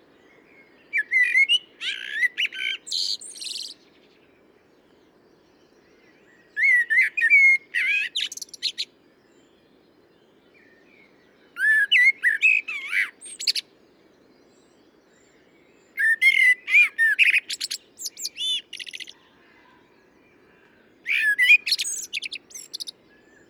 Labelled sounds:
Common Blackbird (Turdus merula)
- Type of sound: song